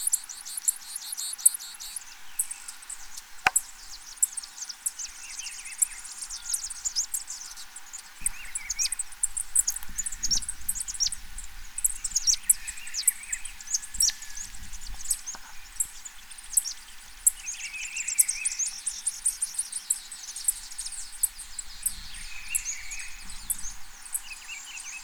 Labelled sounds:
Grassland Yellow Finch (Sicalis luteola)